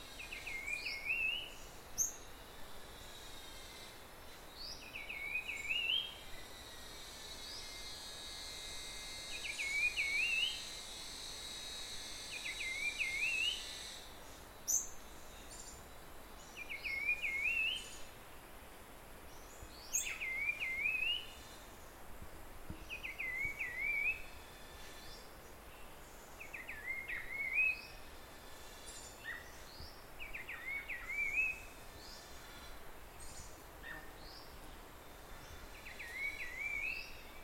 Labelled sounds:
Rufous-browed Peppershrike (Cyclarhis gujanensis)
- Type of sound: song
- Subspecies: ochrocephala
- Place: PETP Jacarandá, Teresópolis, State of Rio de Janeiro, Brazil
- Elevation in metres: 1100
- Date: 2016-01-04 10:00
- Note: Montane forest (Bosque da Preguiça)